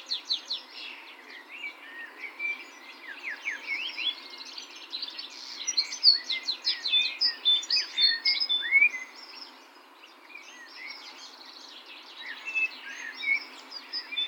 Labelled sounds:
European Goldfinch (Carduelis carduelis)